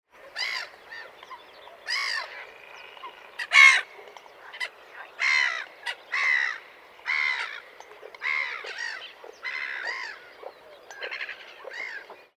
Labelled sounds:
Black-headed Gull (Chroicocephalus ridibundus)
- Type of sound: begging call, call, flight call
- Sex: female, male
- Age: adult
- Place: Gmina Urszulin, Powiat włodawski, lubelskie, Poland
- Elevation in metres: 170
- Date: 2020-05-02 17:30